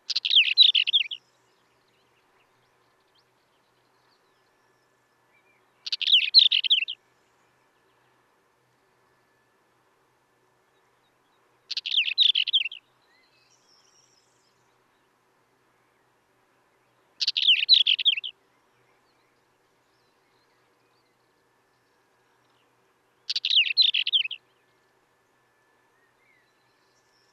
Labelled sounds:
Western Black-eared Wheatear (Oenanthe hispanica)
- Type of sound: song